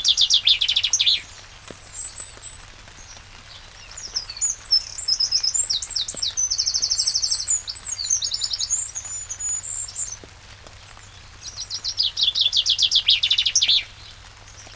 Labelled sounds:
Common Chaffinch (Fringilla coelebs)